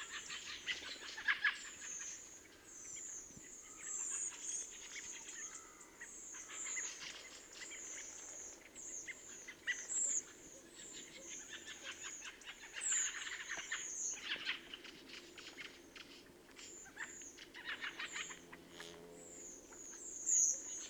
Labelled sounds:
Fieldfare (Turdus pilaris)
- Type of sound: flight call